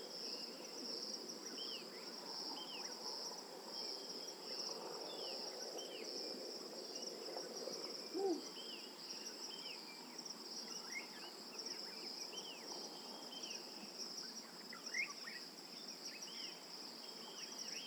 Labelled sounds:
Greyish Eagle-Owl (Bubo cinerascens)
- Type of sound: call